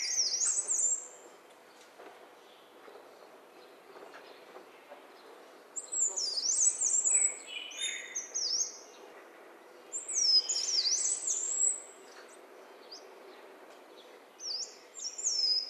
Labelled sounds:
Yellow-browed Warbler (Phylloscopus inornatus)